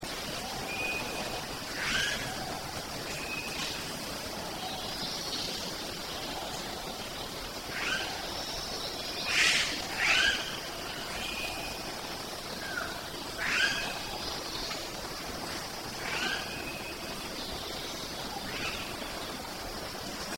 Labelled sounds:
Piping Crow (Corvus typicus)
- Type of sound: single bird calling in a group
- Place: lower Lore Lindu National Park, Sulawesi, Indonesia
- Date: 2006-09-19